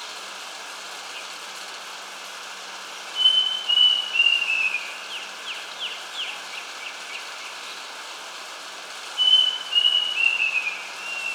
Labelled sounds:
Plaintive Cuckoo (Cacomantis merulinus)